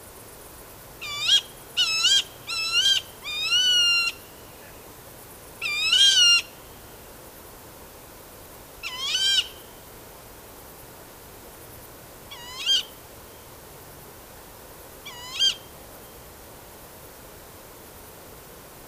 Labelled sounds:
Tawny Owl (Strix aluco)
- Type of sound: call
- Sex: female
- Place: Pallars Sobirà (near Esterri d'Àneu), Lleida, Catalunya, Spain
- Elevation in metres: 950
- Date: 2021-07-24 03:00